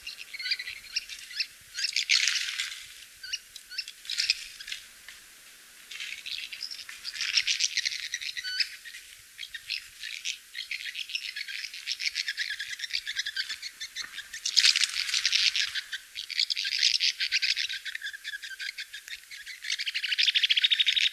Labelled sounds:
Canyon Canastero (Asthenes pudibunda)